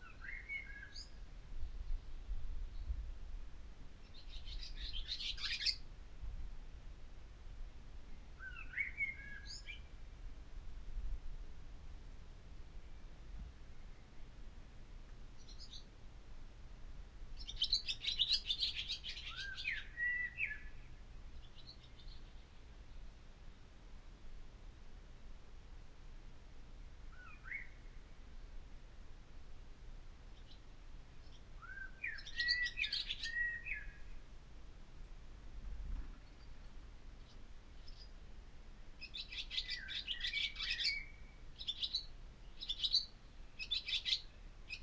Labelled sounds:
Barn Swallow (Hirundo rustica)